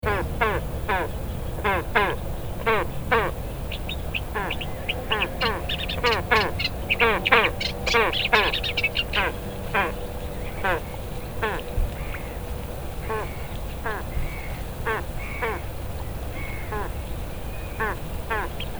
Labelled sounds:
Great Crested Grebe (Podiceps cristatus)
- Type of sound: call
- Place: Vogelplas Starrevaart, Leidschendam, ZH, Netherlands
- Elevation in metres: 0
- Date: 2010-06-05 16:45
- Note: a pair swimming by